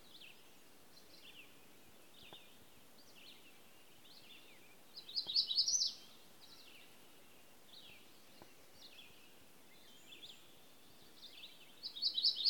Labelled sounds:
Magnolia Warbler (Setophaga magnolia)
- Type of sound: song